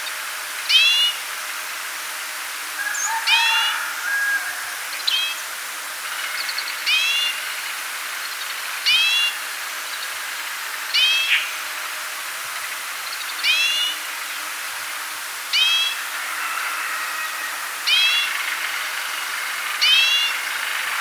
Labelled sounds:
Grey-capped Greenfinch (Chloris sinica)
- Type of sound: call